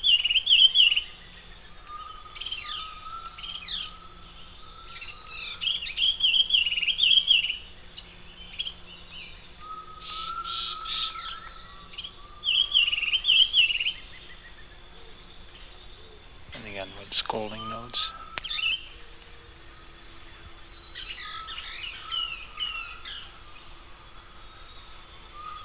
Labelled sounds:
Ashy-headed Greenlet (Hylophilus pectoralis)
- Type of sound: song